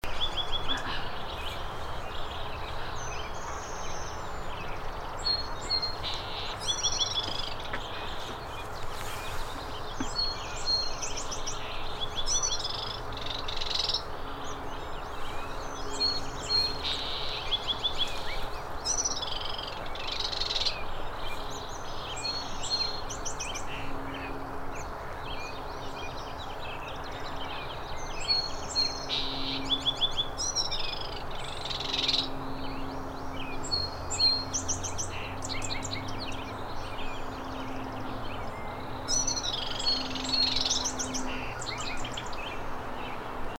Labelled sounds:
Bewick's Wren (Thryomanes bewickii)